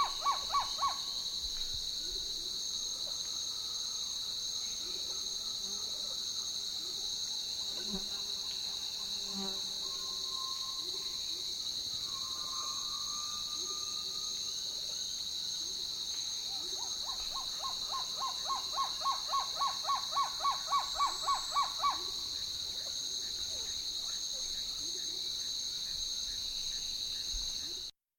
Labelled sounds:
Green-backed Trogon (Trogon viridis)